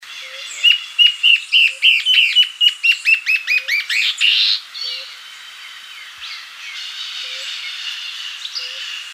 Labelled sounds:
Peruvian Warbling Antbird (Hypocnemis peruviana)
- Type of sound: song
- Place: Morro de Calzada, Peru
- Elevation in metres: 1000
- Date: 2011-01-04